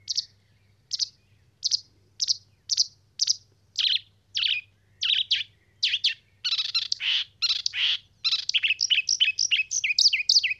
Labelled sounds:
Marsh Warbler (Acrocephalus palustris)
- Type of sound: song